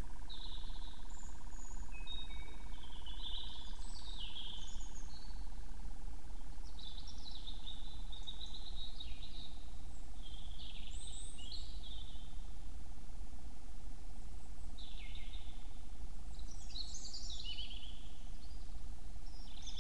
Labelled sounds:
European Nightjar (Caprimulgus europaeus)